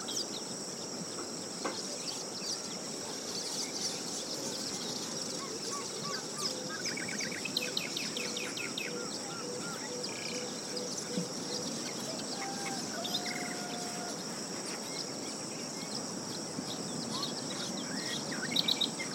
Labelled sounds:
Lesser Swamp Warbler (Acrocephalus gracilirostris)
- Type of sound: song